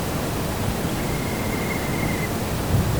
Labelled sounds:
Little Grebe (Tachybaptus ruficollis)
- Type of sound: nocturnal flight call
- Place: Massena (near Villeneuve-d'Ascq), Nord, Hauts-de-France, France
- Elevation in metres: 30
- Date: 2022-05-08 01:29
- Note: Previously a mystery, identified with the help of Martin Billard Normalized at -3 dB